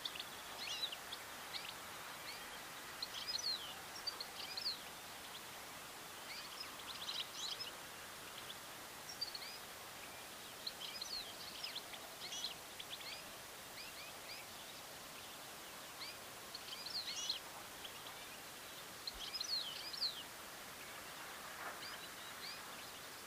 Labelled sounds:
European Goldfinch (Carduelis carduelis)
- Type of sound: call